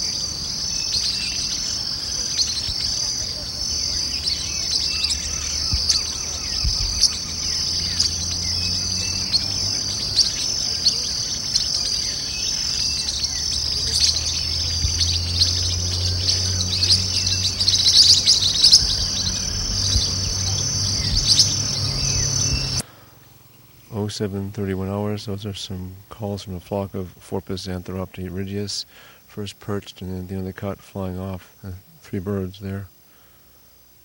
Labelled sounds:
Cobalt-rumped Parrotlet (Forpus xanthopterygius)
- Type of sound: call